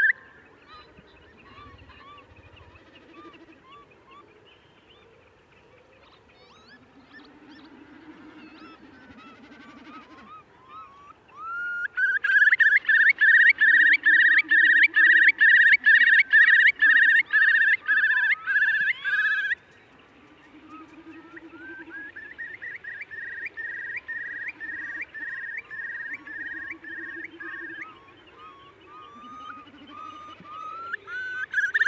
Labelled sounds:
Eurasian Curlew (Numenius arquata)